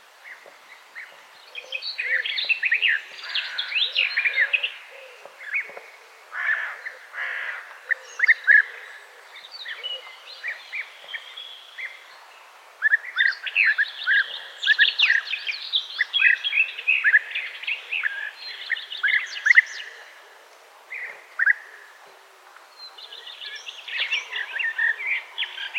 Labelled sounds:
European Bee-eater (Merops apiaster)